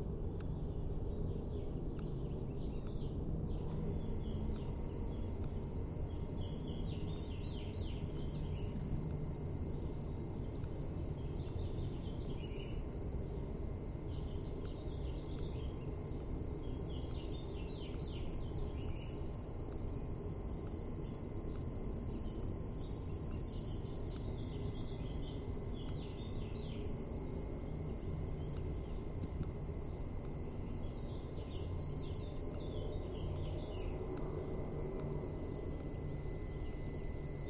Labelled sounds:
Blue-throated Mountaingem (Lampornis clemenciae)
- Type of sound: song